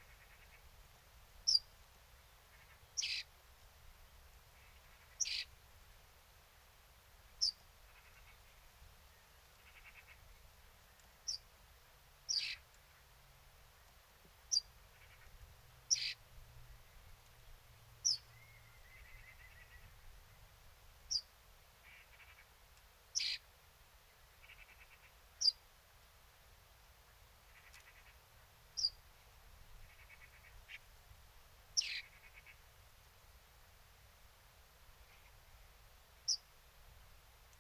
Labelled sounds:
Corn Bunting (Emberiza calandra)
- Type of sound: call